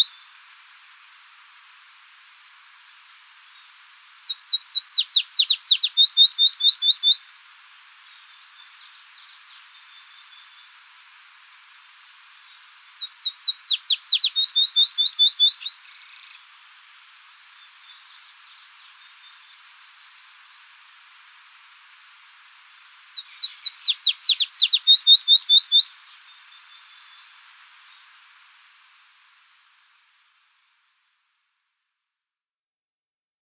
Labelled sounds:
Morelet's Seedeater (Sporophila morelleti)
- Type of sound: song